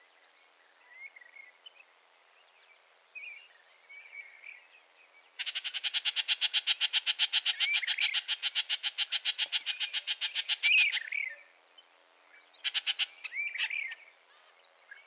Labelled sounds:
Bullock's Oriole (Icterus bullockii)